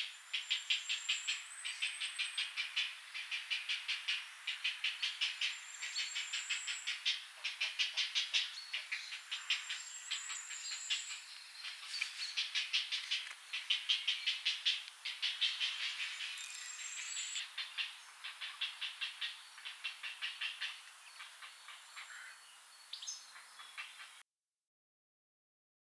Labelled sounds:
Grey Heron (Ardea cinerea)
- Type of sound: begging call